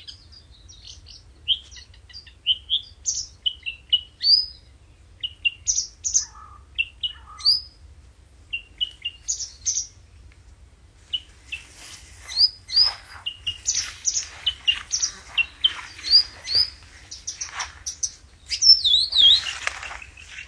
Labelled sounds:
Blyth's Reed Warbler (Acrocephalus dumetorum)
- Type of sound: song